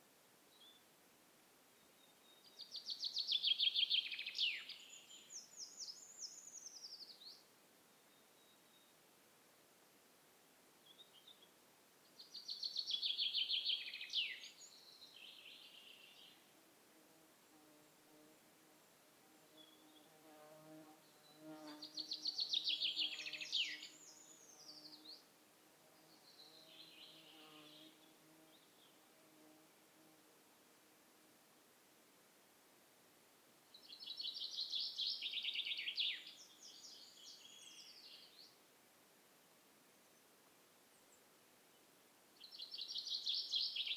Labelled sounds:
Common Chaffinch (Fringilla coelebs)
- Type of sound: song
- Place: Gmina Łabowa (near Łomnica-Zdrój), nowosądecki, Małopolskie, Poland
- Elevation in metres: 850
- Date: 2022-05-01 09:30